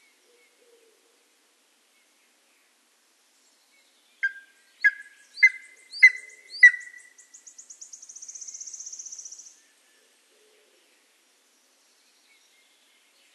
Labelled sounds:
Greater Spotted Eagle (Clanga clanga)
- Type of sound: call